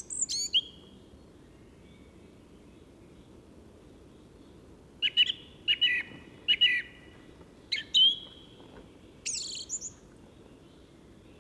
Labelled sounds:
Song Thrush (Turdus philomelos)
- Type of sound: song